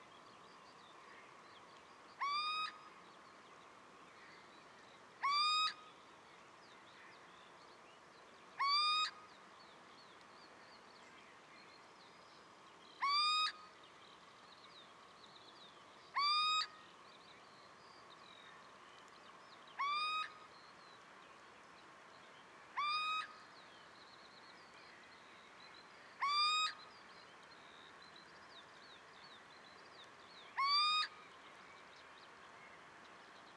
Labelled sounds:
Little Owl (Athene noctua)